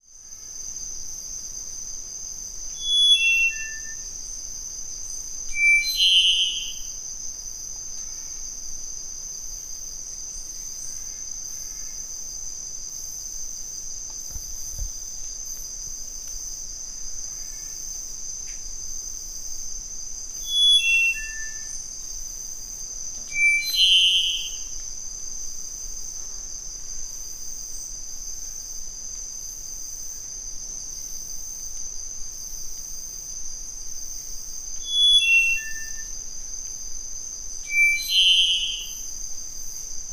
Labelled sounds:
Varied Solitaire (Myadestes coloratus)
- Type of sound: song
- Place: Cerro Pirre -- S of summit camp, Panama
- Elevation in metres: 1100
- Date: 2022-08-26 17:16